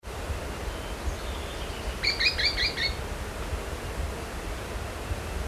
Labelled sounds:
Sulphur-bellied Tyrannulet (Mecocerculus minor)
- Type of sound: call
- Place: Zamora-Chinchipe: Reserva Tapichalaca, near Q. Cristopher Parson, Ecuador
- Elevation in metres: 2100
- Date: 2004-02-05 07:00